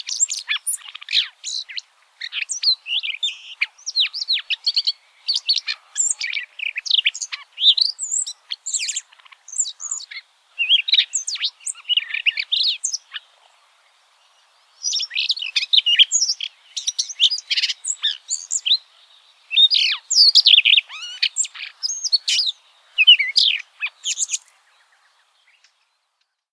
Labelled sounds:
Rufous-tailed Scrub Robin (Cercotrichas galactotes)
- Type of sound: song